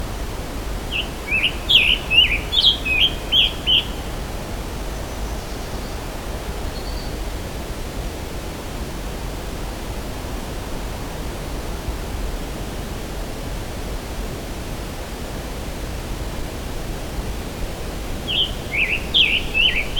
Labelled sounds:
Scarlet Tanager (Piranga olivacea)
- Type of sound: song
- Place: Michigan, Port Huron SGA, United States
- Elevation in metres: 250
- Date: 2008-05-16
- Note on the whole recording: River in background